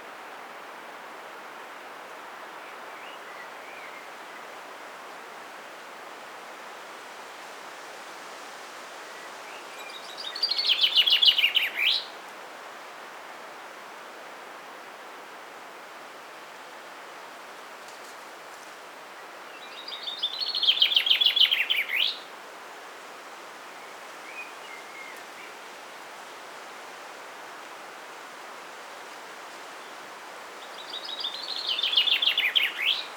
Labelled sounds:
Common Chaffinch (Fringilla coelebs)
- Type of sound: song